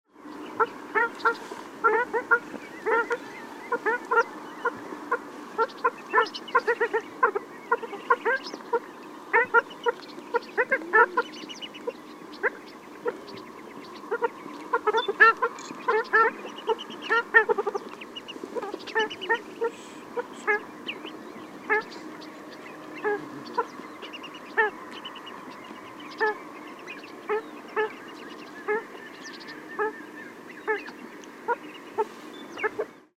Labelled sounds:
Ruddy Shelduck (Tadorna ferruginea)